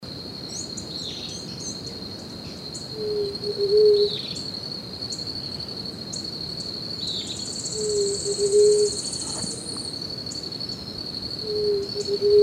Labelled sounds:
Yungas Dove (Leptotila megalura)
- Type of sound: song
- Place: Jujuy: 4 km WNW monolith in PN Calilegua, Argentina
- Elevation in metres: 1500
- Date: 2000-02-06 08:07
- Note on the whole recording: Tape ref. (A 560-572, 575-584)